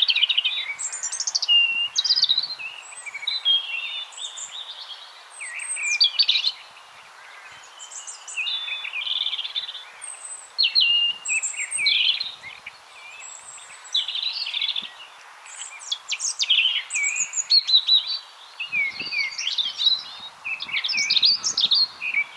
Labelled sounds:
European Robin (Erithacus rubecula)
- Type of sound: song